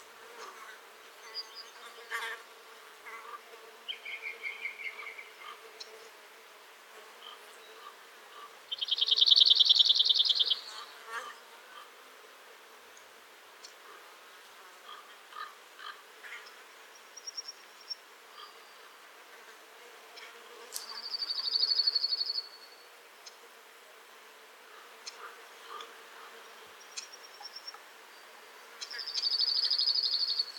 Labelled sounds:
Cirl Bunting (Emberiza cirlus)
- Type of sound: song